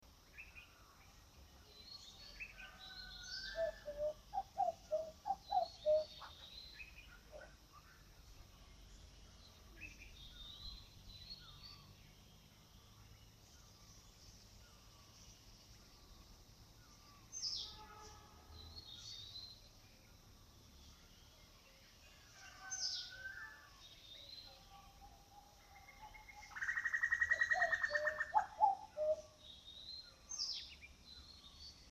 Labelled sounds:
Common Cuckoo (Cuculus canorus)
- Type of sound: call, song
- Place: 20th Mile, Pedong, West Bengal, India
- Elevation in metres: 1700
- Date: 2016-05-31 10:00